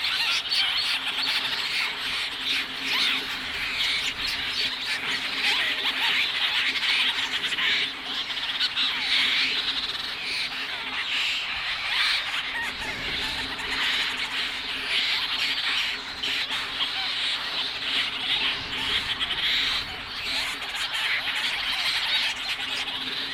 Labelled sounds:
Swinhoe's Storm Petrel (Hydrobates monorhis)